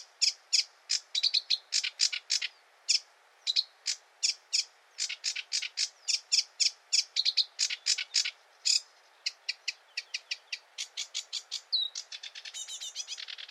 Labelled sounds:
Sedge Warbler (Acrocephalus schoenobaenus)
- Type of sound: song